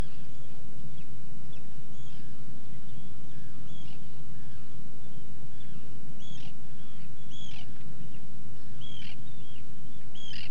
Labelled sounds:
Arctic Tern (Sterna paradisaea)
- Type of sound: flight call
- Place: Carne, Wexford, County Wexford, Ireland
- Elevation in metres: 0
- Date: 2022-07-10 07:30